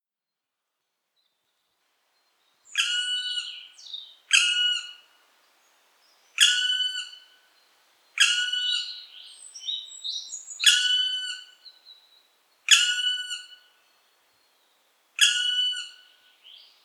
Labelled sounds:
Black Woodpecker (Dryocopus martius)
- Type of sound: call
- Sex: male
- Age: adult
- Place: Ugchelen, Apeldoorn, Gelderland, Netherlands
- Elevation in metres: 90
- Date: 2022-05-13 08:11